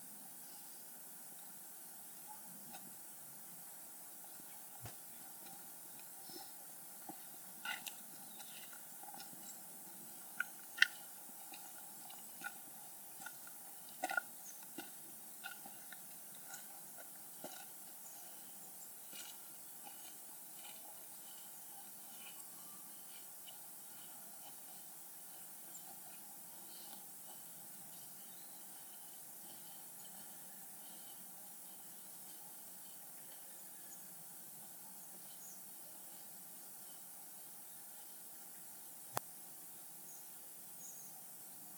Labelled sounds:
Hawfinch (Coccothraustes coccothraustes)
- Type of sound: call
- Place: Bobingen / Schwettinger -in Bayern, Germany
- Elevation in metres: 516
- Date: 2021-12-26